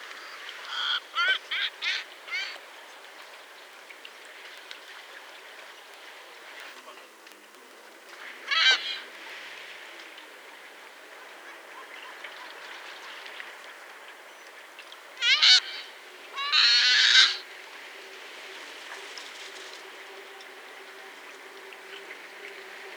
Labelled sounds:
Audouin's Gull (Ichthyaetus audouinii)
- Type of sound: call, deep calls, long call, song
- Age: adult
- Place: Santa-Maria-Poggio, Haute-Corse, Corse, France
- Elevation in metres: 0
- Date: 2019-04-11 08:00